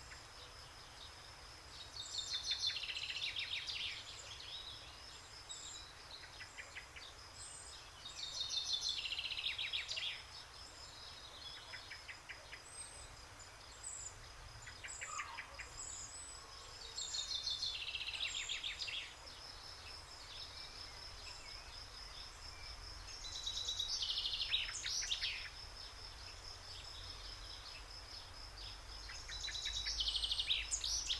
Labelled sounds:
Common Chaffinch (Fringilla coelebs)
- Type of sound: song